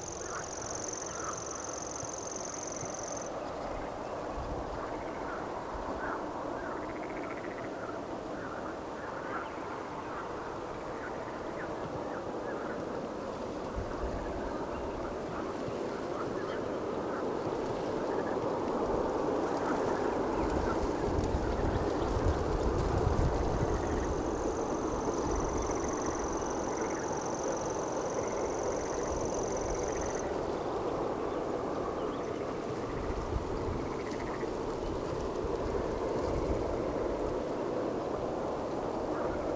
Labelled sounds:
Common Grasshopper Warbler (Locustella naevia)
- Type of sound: song